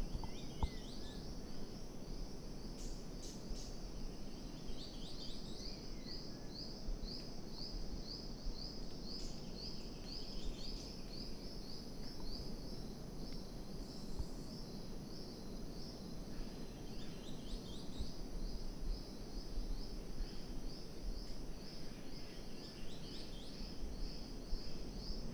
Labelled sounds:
Wedge-billed Woodcreeper (Glyphorynchus spirurus)
- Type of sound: call, song
- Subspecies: castelnaudii
- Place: Reserva Pumamaki, sector Lisanyacu, junto al río Illoculín, prov. Napo, Ecuador
- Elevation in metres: 750
- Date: 2024-03-27 07:30